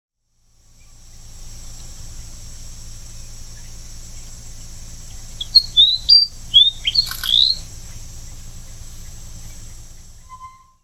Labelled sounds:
White-spotted Fantail (Rhipidura albogularis)
- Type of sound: song
- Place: Deva, Anand, Gujarat, India
- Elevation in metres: 30
- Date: 2021-06-19 17:00